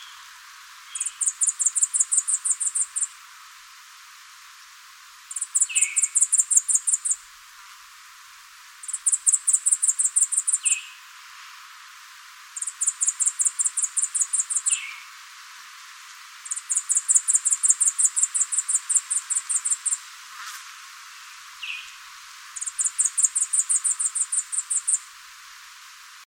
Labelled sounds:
Red Fody (Foudia madagascariensis)
- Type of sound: song